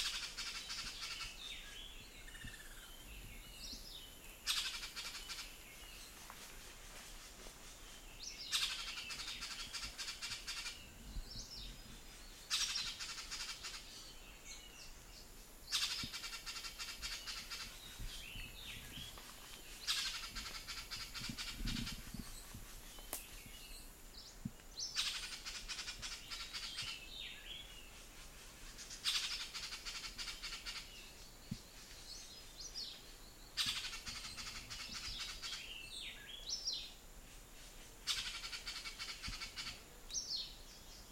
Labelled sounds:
Yucatan Woodpecker (Melanerpes pygmaeus)
- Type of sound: call